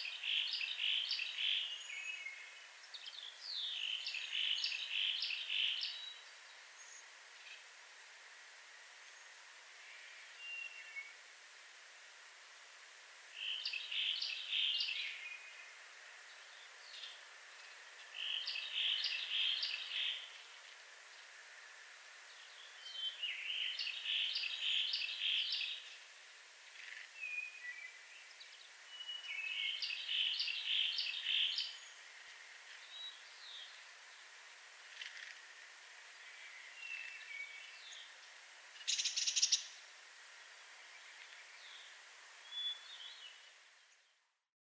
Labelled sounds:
Mexican Chickadee (Poecile sclateri)